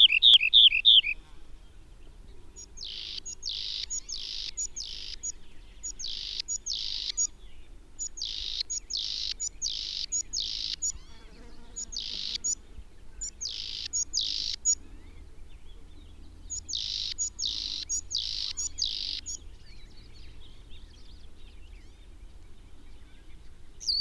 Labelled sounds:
Rock Wren (Salpinctes obsoletus)
- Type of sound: song